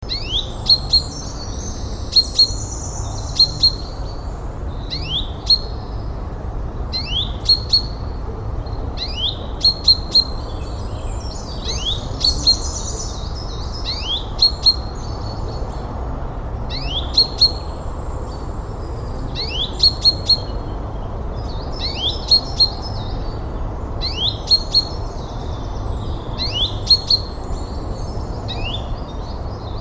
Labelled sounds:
Common Chaffinch (Fringilla coelebs)
- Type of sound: call
- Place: Margem do Rio Minho, Vila Nova de Cerveira, Viana do Castelo, Portugal
- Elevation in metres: 20
- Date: 2017-04-08 07:43